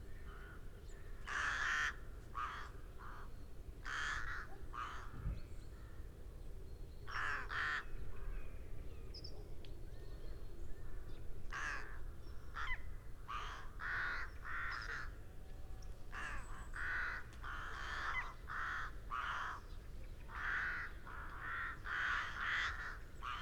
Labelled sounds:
Rook (Corvus frugilegus)